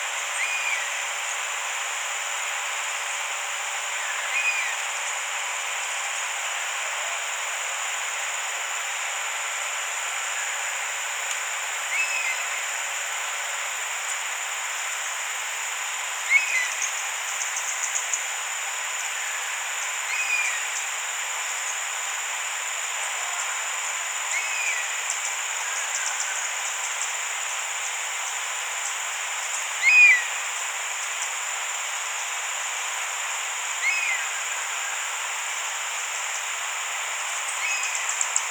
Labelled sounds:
Crested Honey Buzzard (Pernis ptilorhynchus)
- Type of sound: flight call
- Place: National University of Singapore, Singapore
- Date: 2021-12-15 12:35
- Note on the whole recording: Flight call. Recorded with phone